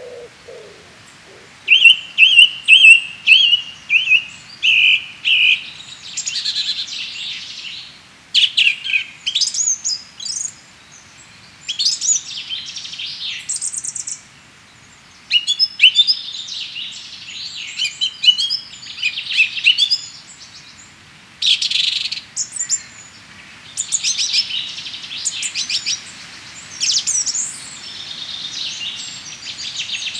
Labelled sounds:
Song Thrush (Turdus philomelos)
- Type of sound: song